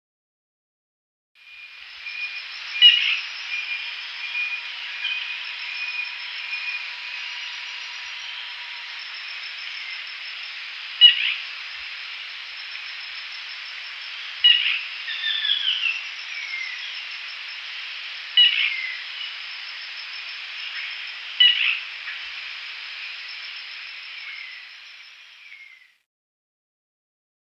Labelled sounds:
Cerulean-capped Manakin (Lepidothrix coeruleocapilla)
- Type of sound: song
- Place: Yanachaga Chemillen, Peru
- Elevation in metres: 1000
- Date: 2006-07-13 9:00